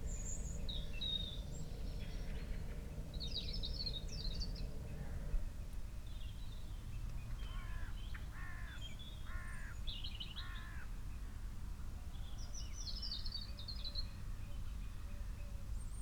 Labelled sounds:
European Robin (Erithacus rubecula)
- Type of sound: song